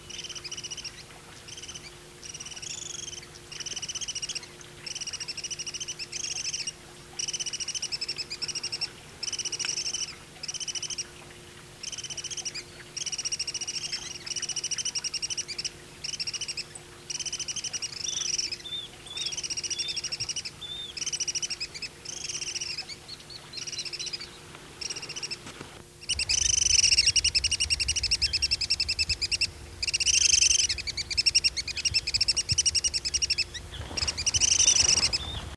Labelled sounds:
Maquis Canastero (Asthenes heterura)
- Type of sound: call